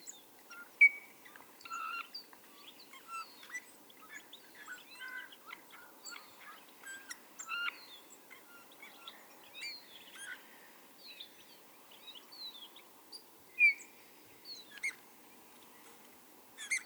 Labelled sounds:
Eurasian Bullfinch (Pyrrhula pyrrhula)
- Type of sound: song